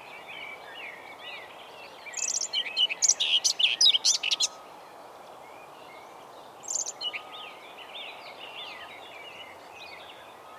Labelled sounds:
Common Whitethroat (Curruca communis)